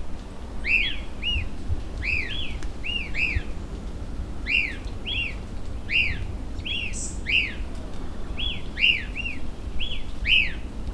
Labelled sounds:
White-crested Elaenia (Elaenia albiceps)
- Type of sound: song